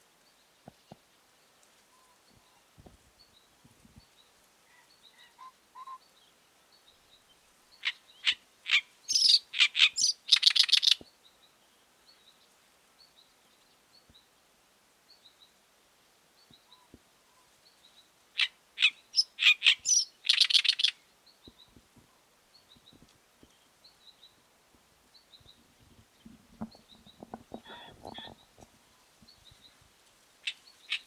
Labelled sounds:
Oriental Reed Warbler (Acrocephalus orientalis)
- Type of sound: song